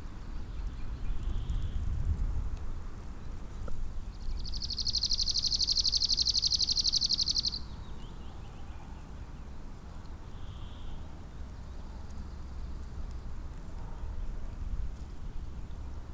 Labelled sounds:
Arctic Warbler (Phylloscopus borealis)
- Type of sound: song